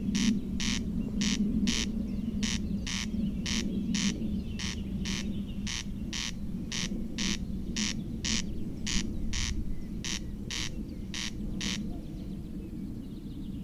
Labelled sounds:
Corn Crake (Crex crex)
- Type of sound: song